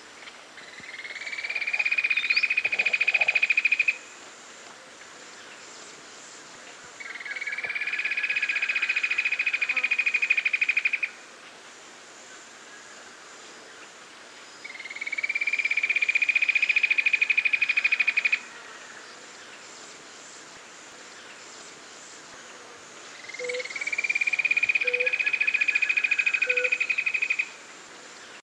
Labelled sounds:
Amazonian Streaked Antwren (Myrmotherula multostriata)
- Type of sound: song